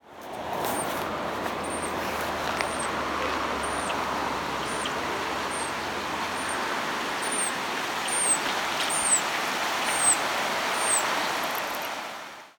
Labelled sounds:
Common Starling (Sturnus vulgaris)
- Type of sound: call
- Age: adult
- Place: Old St Vrain Rd, Boulder Cty, CO, United States
- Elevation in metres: 1700
- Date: 2021-05-14 7:58
- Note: natural vocalization near possible nest cavity in dead Ponderosa Pine cavity